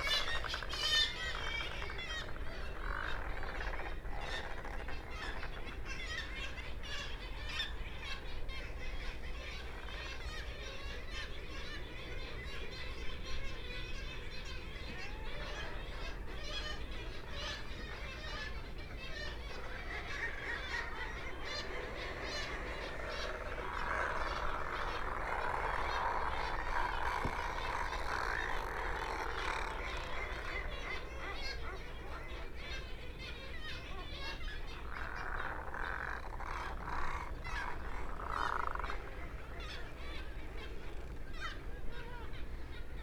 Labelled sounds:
Razorbill (Alca torda)